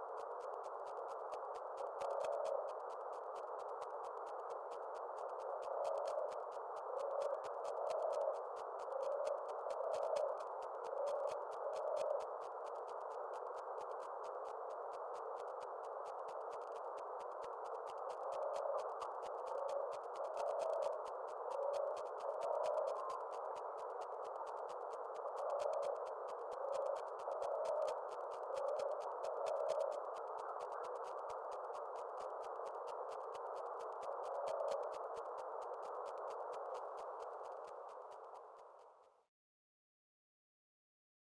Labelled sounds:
European Turtle Dove (Streptopelia turtur)
- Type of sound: song